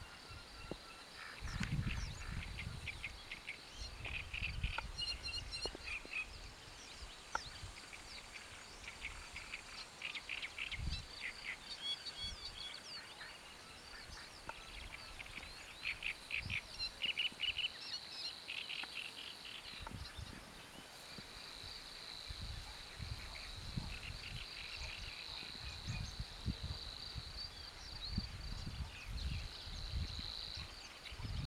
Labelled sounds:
Great Reed Warbler (Acrocephalus arundinaceus)
- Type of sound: song